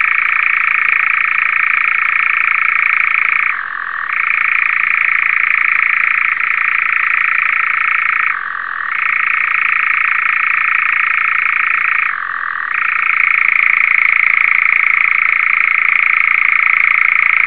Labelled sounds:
European Nightjar (Caprimulgus europaeus)
- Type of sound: song